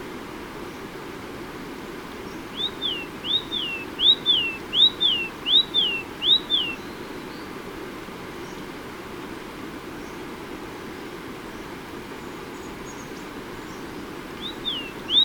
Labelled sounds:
Green-backed Tit (Parus monticolus)
- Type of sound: song